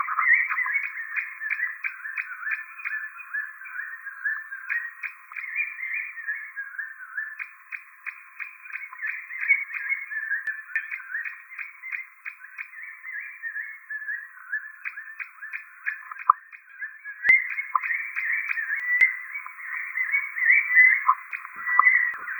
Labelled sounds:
Crowned Eagle (Stephanoaetus coronatus)
- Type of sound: call
- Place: Makhado (near Louis Trichardt), Far North, Limpopo, South Africa
- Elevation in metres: 1100
- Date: 2018-11-24 06:00
- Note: Noise filtered